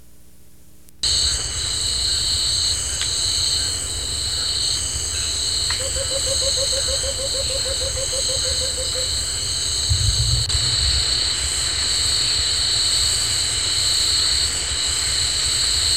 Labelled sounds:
Scarlet-hooded Barbet (Eubucco tucinkae)
- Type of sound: call
- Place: Rio Tambopata, Dpto. Madre de Dios, Peru